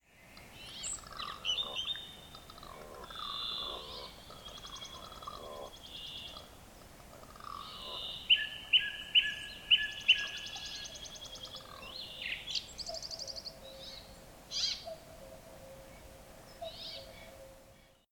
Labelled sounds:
Smew (Mergellus albellus)
- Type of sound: song
- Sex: male
- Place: Malå Municipality, Västerbottens län, Sweden
- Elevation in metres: 380
- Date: 2020-05-26 04:30
- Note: Ecxerpt from multiday unattended recording session in breeding area